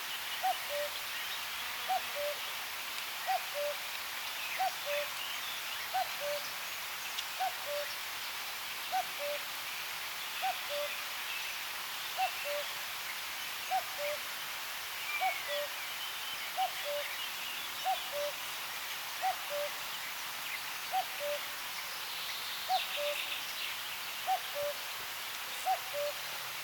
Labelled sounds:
Common Cuckoo (Cuculus canorus)
- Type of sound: song
- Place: Ivanja Reka, City of Zagreb, Croatia
- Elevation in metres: 100
- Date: 2023-06-18 10:00